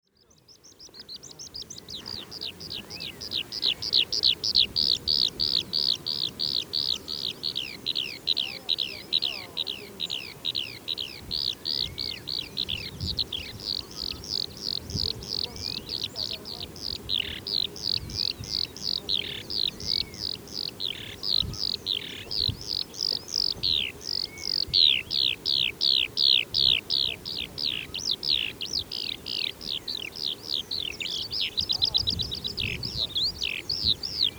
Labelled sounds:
Oriental Skylark (Alauda gulgula)
- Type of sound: song
- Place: Mandala Road, Arunachal Pradesh, India
- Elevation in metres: 3200
- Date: 2019-04-25 17:00